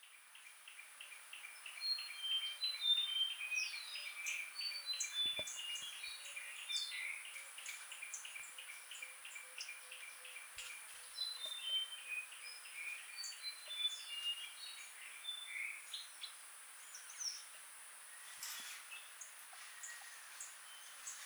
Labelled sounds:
Brown-throated Wattle-eye (Platysteira cyanea)
- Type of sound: song
- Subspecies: cyanea
- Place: Réserve Naturelle Communautaire de Dindefelo, Kédougou, Senegal
- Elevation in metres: 240
- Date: 2018-02-25 11:00